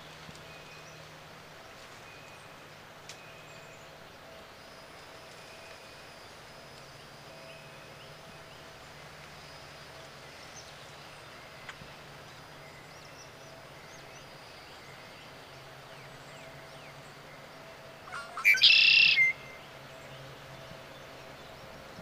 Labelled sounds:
Red-winged Blackbird (Agelaius phoeniceus)